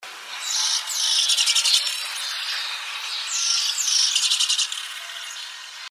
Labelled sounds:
Stripe-breasted Starthroat (Heliomaster squamosus)
- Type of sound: song
- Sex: male
- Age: adult
- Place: Gualeguaychú, Gualeguaychú, Entre Ríos, Argentina
- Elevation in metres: 10
- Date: 2020-04-03 07:30
- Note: Sound extracted from a video. Edited, filtered audio. The singing, obtained from a video, begins with 2 short hums with a tone band of 3 to 15Kz, with a slight decrease in frequency noted in each one. Most songs always culminate with repetition at 12 cycles per second, with 6 short syllables of buzz with the same harmonic content as the opening notes. Sounds like ... Chiíi Chiíi Tz Tz Tz Tz Tz Tz